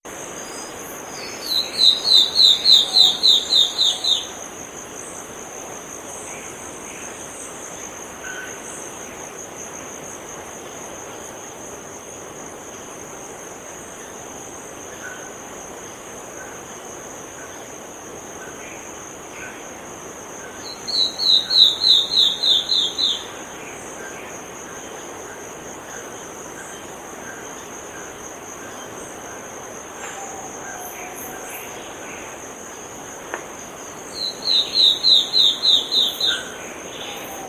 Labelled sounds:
Star-throated Antwren (Rhopias gularis)
- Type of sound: song
- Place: Reserva Natural Salto Morato, Guaraqueçaba, Paraná, Brazil
- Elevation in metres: 30
- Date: 2014-01-10 16:00